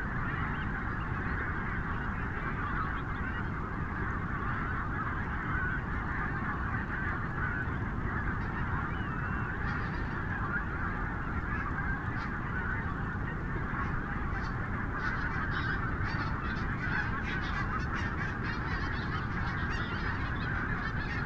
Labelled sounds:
Pink-footed Goose (Anser brachyrhynchus)